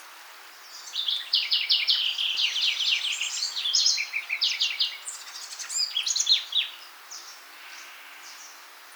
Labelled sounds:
House Wren (Troglodytes aedon)
- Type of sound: song
- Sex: male
- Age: adult
- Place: Recinto del Pensamiento, Manizales, Colombia
- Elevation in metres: 2200
- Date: 2022-07-05 06:25